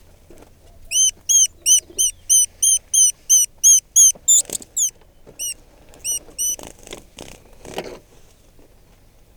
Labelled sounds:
Violet-crowned Hummingbird (Leucolia violiceps)
- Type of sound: alarm call
- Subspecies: ellioti
- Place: Topolobampo, Ahome, Sinaloa, Mexico
- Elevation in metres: 40
- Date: 2020-06-09 07:00
- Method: field recording, in the hand